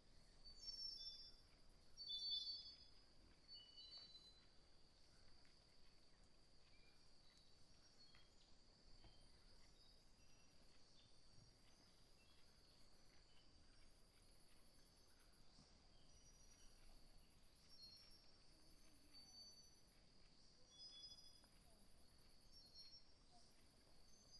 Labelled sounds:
Andean Solitaire (Myadestes ralloides)
- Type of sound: song